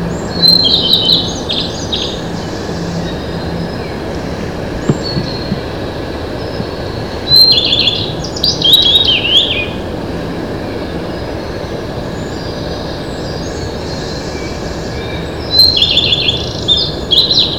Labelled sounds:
Common Redstart (Phoenicurus phoenicurus)
- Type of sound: song